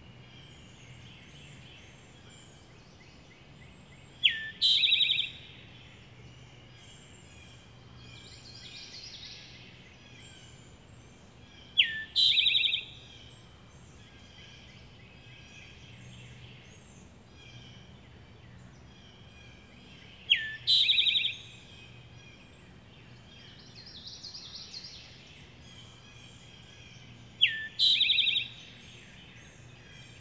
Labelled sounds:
Eastern Towhee (Pipilo erythrophthalmus)
- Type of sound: song